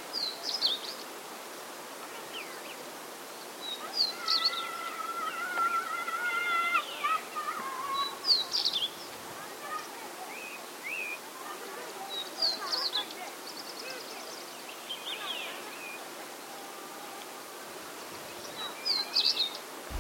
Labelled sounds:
Brown-cheeked Laughingthrush (Trochalopteron henrici)
- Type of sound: song